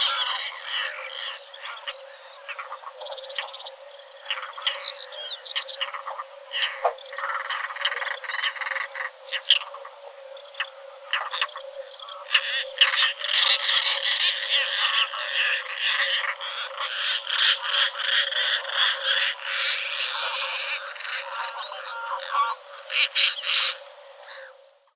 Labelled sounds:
European Roller (Coracias garrulus)
- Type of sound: call